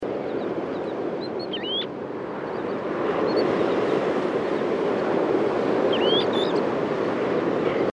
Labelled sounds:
Semipalmated Plover (Charadrius semipalmatus)
- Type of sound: call
- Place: Treasure Island, Pinellas County, Florida, United States
- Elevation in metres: 0
- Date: 2016-08-30 07:00